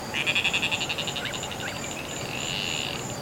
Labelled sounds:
Blue-bellied Roller (Coracias cyanogaster)
- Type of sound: call
- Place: Kataba1 (near Kabadio), Bignona, Ziguinchor Region, Senegal
- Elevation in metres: 0
- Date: 2023-12-13 11:00